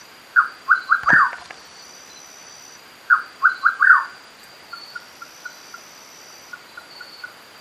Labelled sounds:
Rufous Nightjar (Antrostomus rufus)
- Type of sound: song
- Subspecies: rufus
- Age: adult
- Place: Santa Rita do Novo Destino, Goiás, Chácara Jayrson, Brazil
- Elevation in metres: 500
- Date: 2022-04-22 5:43